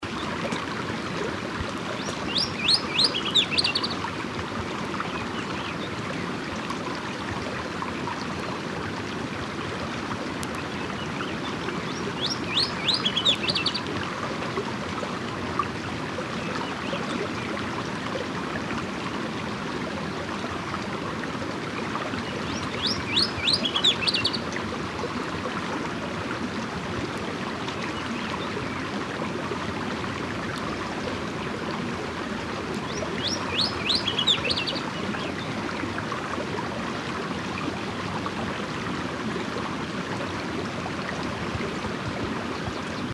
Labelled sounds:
Black-lored Yellowthroat (Geothlypis auricularis)
- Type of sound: song
- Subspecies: auricularis
- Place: Azuay: 2 km E Calderon, Ecuador
- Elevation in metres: 1450
- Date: 1991-02-16